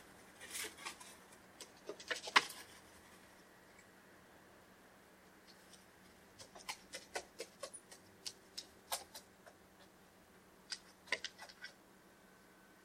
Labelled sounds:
Hooded Crow (Corvus cornix)